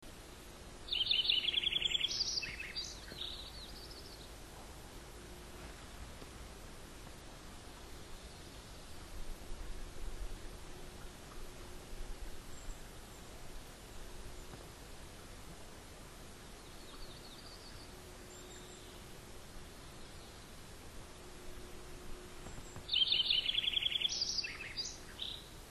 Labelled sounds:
Lincoln's Sparrow (Melospiza lincolnii)
- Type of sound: song
- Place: Sheridan Lake, Cariboo, British Columbia, Canada
- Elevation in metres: 1300
- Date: 2010-06-14 06:55